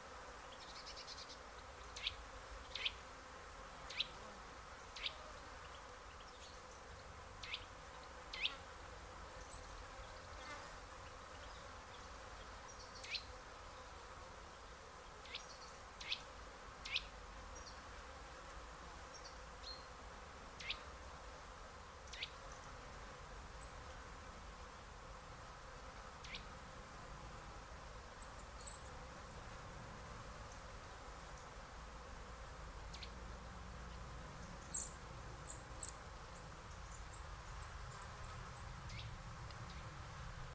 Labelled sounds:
Eurasian Nuthatch (Sitta europaea)
- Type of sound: call